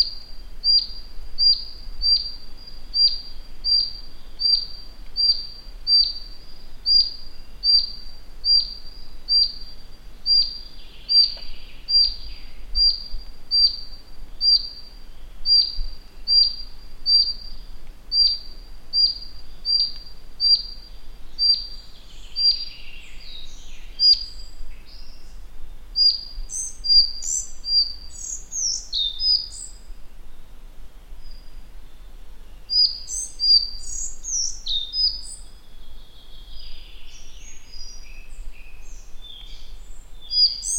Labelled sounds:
Collared Flycatcher (Ficedula albicollis)